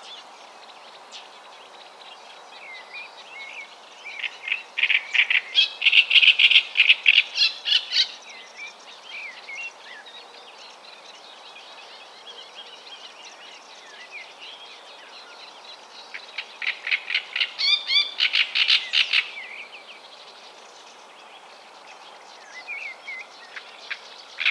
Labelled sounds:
Great Reed Warbler (Acrocephalus arundinaceus)
- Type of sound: song